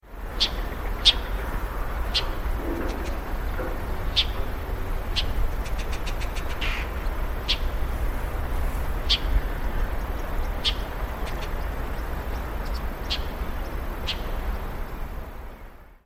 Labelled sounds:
Oriental Dollarbird (Eurystomus orientalis)
- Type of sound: call
- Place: West Daejeon, South Korea
- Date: 2011-06-03 08:39